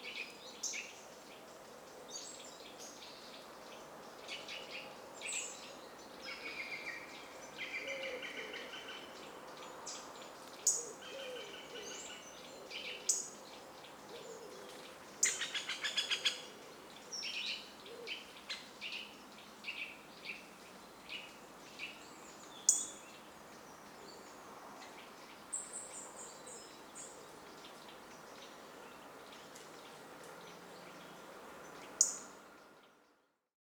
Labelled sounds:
European Robin (Erithacus rubecula)
- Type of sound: call